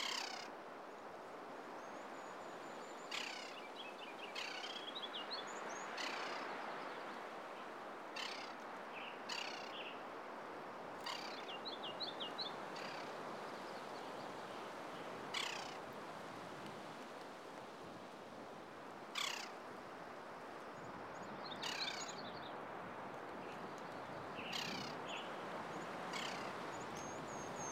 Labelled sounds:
Williamson's Sapsucker (Sphyrapicus thyroideus)
- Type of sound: alarm call